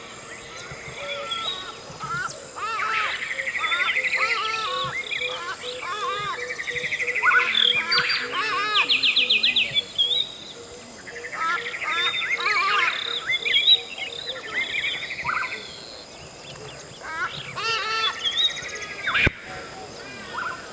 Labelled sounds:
Hadada Ibis (Bostrychia hagedash)
- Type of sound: flight call
- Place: Gem West (near Imbo), Rangwe, Homa Bay County, Kenya
- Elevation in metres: 1300
- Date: 2023-05-31 07:30